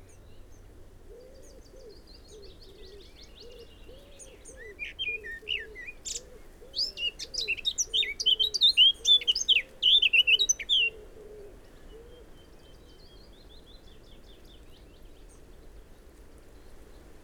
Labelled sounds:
Eurasian Blackcap (Sylvia atricapilla)
- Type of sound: song